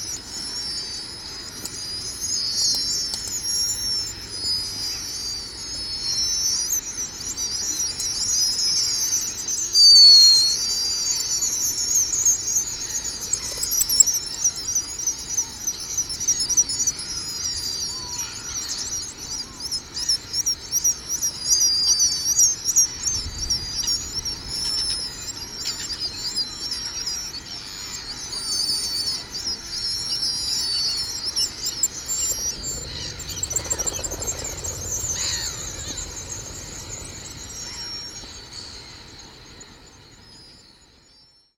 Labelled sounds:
Black Guillemot (Cepphus grylle)